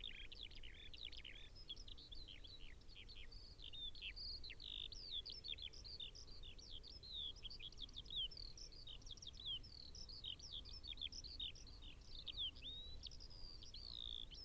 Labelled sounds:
Eurasian Skylark (Alauda arvensis)
- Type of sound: song